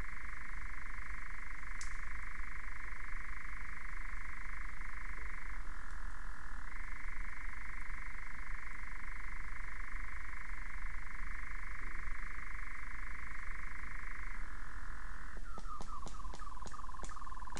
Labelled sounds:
European Nightjar (Caprimulgus europaeus)